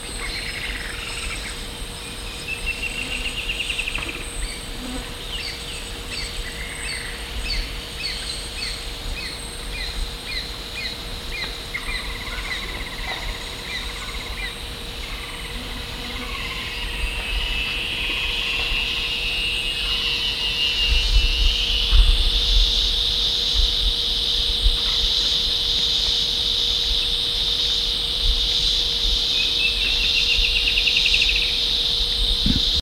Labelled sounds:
Pygmy Antwren (Myrmotherula brachyura)
- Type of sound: song